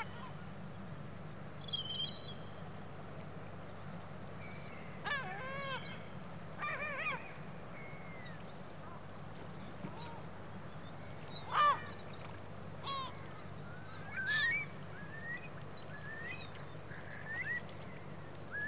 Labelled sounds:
Lesser Black-backed Gull (Larus fuscus)
- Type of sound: flight call